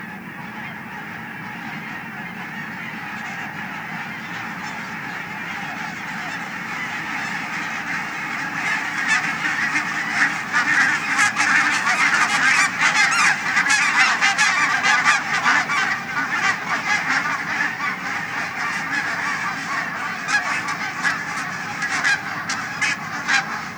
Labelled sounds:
Barnacle Goose (Branta leucopsis)
- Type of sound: flight call